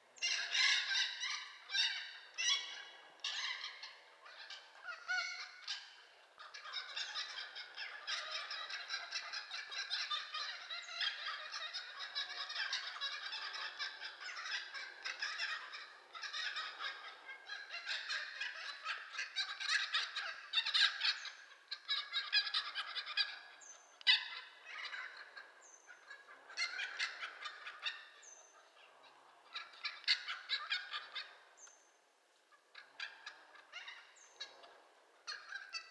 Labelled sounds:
Eared Quetzal (Euptilotis neoxenus)
- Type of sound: song